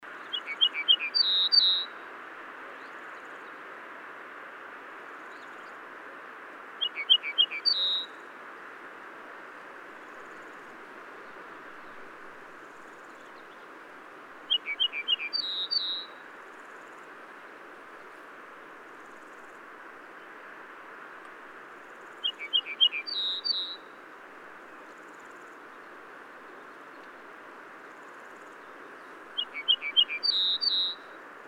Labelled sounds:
Ortolan Bunting (Emberiza hortulana)
- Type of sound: song
- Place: near Tsetserleg, Mongolia
- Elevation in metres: 2100
- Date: 2013-06-06 08:28